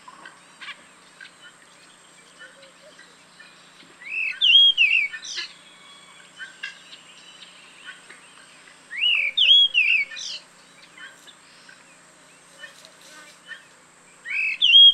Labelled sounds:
Kurrichane Thrush (Turdus libonyana)
- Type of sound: song